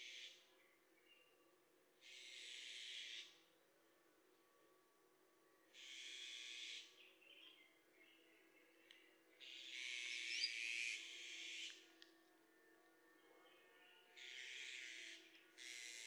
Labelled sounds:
Azure-winged Magpie (Cyanopica cyanus)